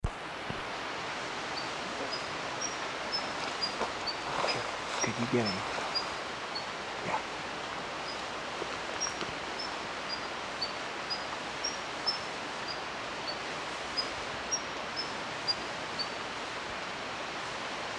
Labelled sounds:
Friendly Fantail (Rhipidura albolimbata)
- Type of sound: call
- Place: "Ambua Lodge" area, Southern Highlands Province, Papua New Guinea
- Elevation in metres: 2080
- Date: 1999-08-06
- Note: Reconfirmation of id. desirable. Reference: 1999: 1:15:51-1:16:09